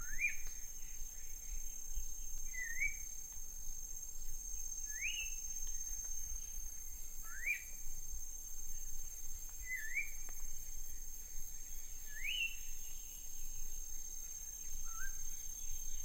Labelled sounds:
Red-throated Alethe (Chamaetylas poliophrys)
- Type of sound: song
- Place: Kahuzi-Biega National Park, Mount Bugulumiza, Congo (Democratic Republic)
- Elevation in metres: 2300
- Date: 2012-04-19
- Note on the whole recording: Not seen; identified by Alfred Twinomujuni. Natural song